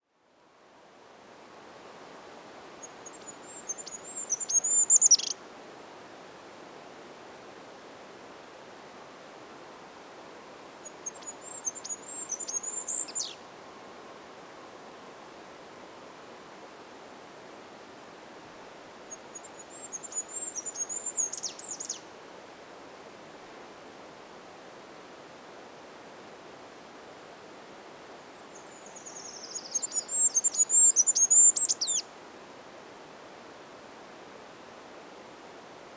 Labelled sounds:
Goldcrest (Regulus regulus)
- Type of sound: song
- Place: Väänikvere, Tartu, Tartu County, Estonia
- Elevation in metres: 60
- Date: 2024-03-22 09:00